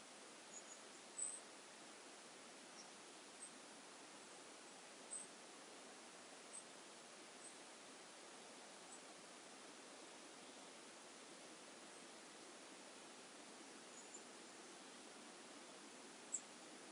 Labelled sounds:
European Crested Tit (Lophophanes cristatus)
- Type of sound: call